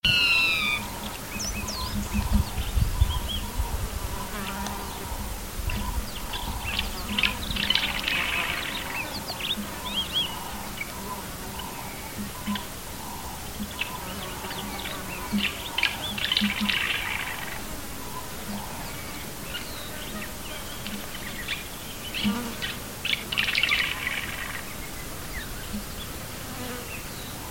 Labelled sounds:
Greater Striped Swallow (Cecropis cucullata)
- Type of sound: call
- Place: Central Karoo DC, Central Karoo DC, Western Cape, South Africa
- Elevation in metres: 1100
- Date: 2015-10-16 07:30
- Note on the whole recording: Bird seen calling from a shrub in the early morning in the central Karoo